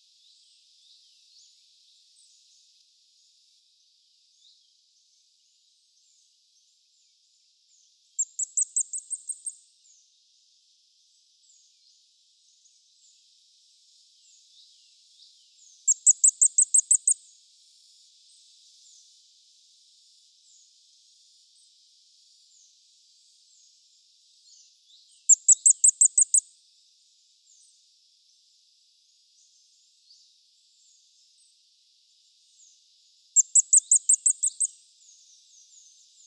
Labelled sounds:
Orange-bellied Flowerpecker (Dicaeum trigonostigma)
- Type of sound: song